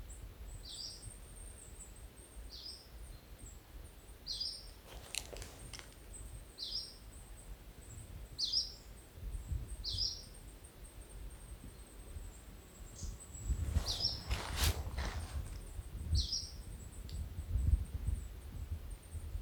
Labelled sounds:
Hume's Leaf Warbler (Phylloscopus humei)
- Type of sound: call
- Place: Nyord Kirkegård, Nyord, Møn, Denmark
- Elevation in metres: 0
- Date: 2022-12-02 09:37